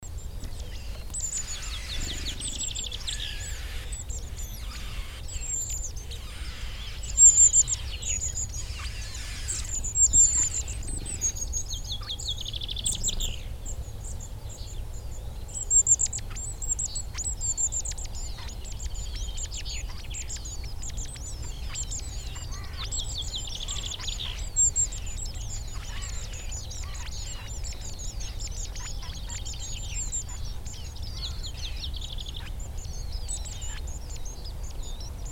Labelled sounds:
Long-tailed Tit (Aegithalos caudatus)
- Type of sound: begging call, call, flight call
- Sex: female, male
- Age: juvenile
- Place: Ryedale District (near Helperthorpe), North Yorkshire, England, United Kingdom
- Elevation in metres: 80
- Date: 2012-05-21 06:55
- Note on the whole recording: Long-tailed tit nest soundscape ... parabolic ... adult birds coming to and fro feeding nestlings ... very windy